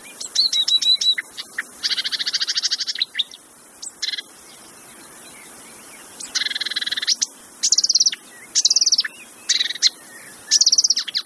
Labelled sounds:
Marsh Warbler (Acrocephalus palustris)
- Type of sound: song